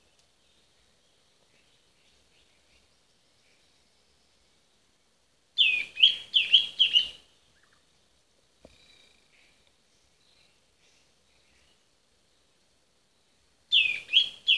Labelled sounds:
Greenish Schiffornis (Schiffornis virescens)
- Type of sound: song